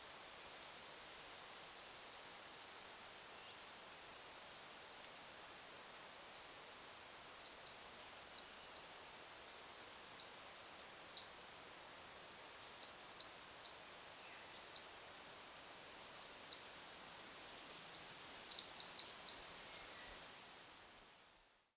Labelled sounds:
Spotted Flycatcher (Muscicapa striata)
- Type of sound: alarm call